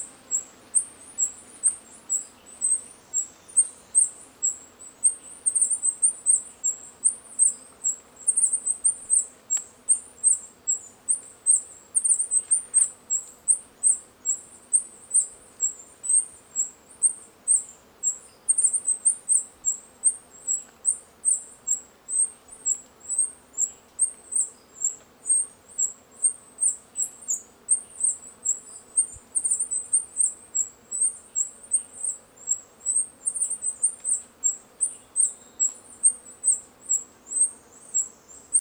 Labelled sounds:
Grey-chinned Hermit (Phaethornis griseogularis)
- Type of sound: song